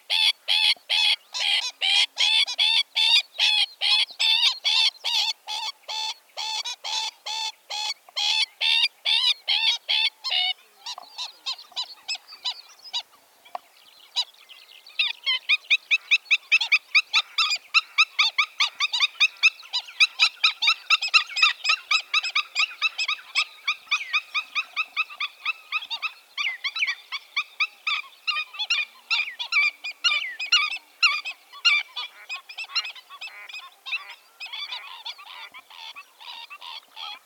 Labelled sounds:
Black-winged Stilt (Himantopus himantopus)
- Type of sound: alarm call